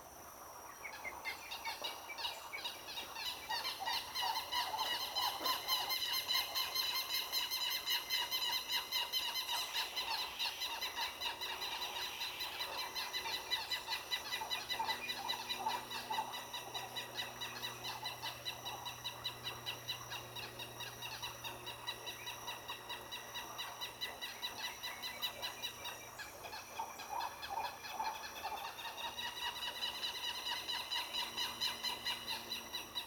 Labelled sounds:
Southern Lapwing (Vanellus chilensis)
- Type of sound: call